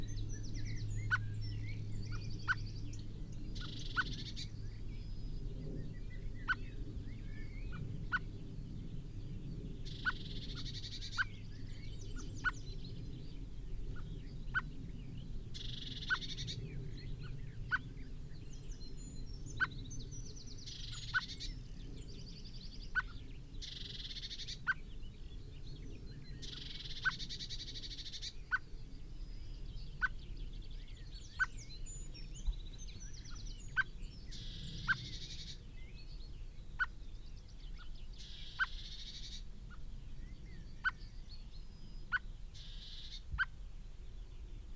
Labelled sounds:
Common Blackbird (Turdus merula)
- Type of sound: call
- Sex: female, male
- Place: Ryedale District (near Helperthorpe), North Yorkshire, England, United Kingdom
- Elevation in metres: 80
- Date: 2013-05-22 07:17
- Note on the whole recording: Blackbird calls soundscape... not filtered ... parabolic ... background noise ... bird scarers